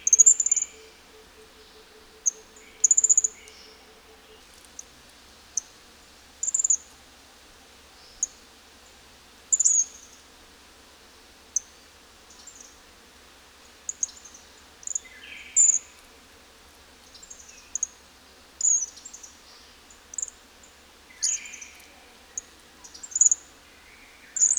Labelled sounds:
Green Twinspot (Mandingoa nitidula)
- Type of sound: call